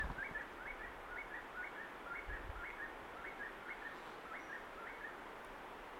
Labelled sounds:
Stripe-faced Wood Quail (Odontophorus balliviani)
- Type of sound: song
- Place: Corani pipeline road, Chapare, Cochabamba Department, Bolivia
- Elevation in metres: 3150
- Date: 2021-04-05 16:09